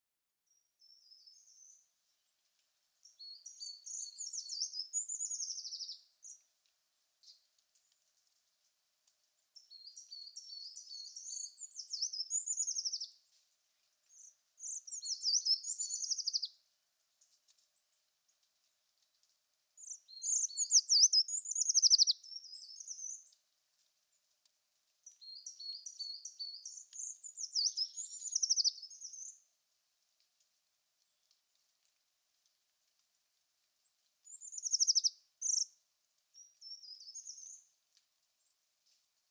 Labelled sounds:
Eurasian Treecreeper (Certhia familiaris)
- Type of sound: song
- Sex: male
- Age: adult
- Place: Hayedo de Montegrande (near Páramo), Asturias, Principado de Asturias, Spain
- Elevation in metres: 1200
- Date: 2021-04-12 18:00